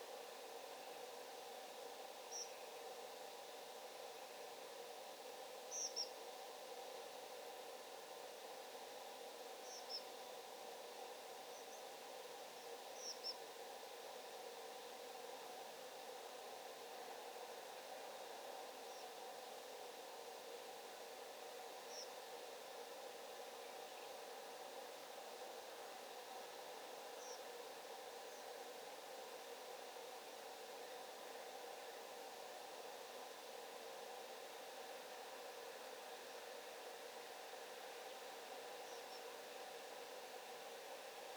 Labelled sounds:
Tree Pipit (Anthus trivialis)